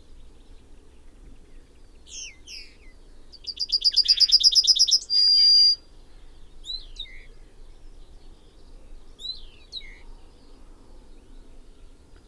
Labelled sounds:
Yellowhammer (Emberiza citrinella)
- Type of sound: song